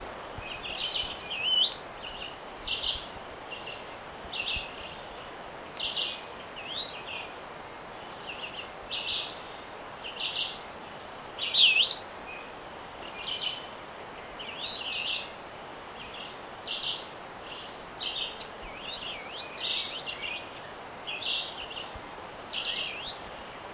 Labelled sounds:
Greenish Elaenia (Myiopagis viridicata)
- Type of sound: song
- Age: adult
- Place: Brotas, Brotas, São Paulo, Brazil
- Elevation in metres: 650
- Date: 2019-12-24 17:30